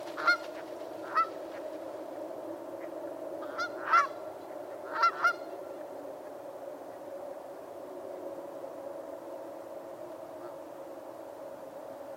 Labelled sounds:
Canada Goose (Branta canadensis)
- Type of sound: alarm call, call, flight call
- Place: Floyd Bennett Field, Brooklyn, New York, United States
- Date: 2013-12-28 15:23
- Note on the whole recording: The recording concerns two groups of Canada Geese. It starts just after a small group of Brant Geese takes off. Eventually two separate groups of Canada Geese fly off, unintentionally flushed by us